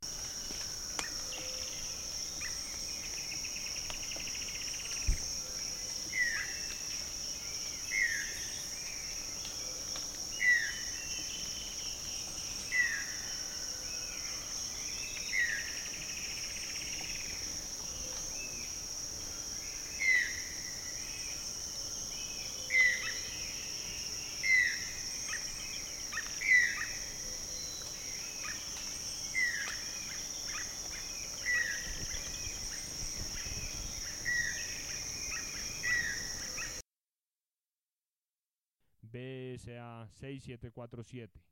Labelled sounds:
Channel-billed Toucan (Ramphastos vitellinus)
- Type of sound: call
- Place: PNN Chiribiquete, Solano, Caquetá, Colombia
- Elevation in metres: 350
- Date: 2001-02-01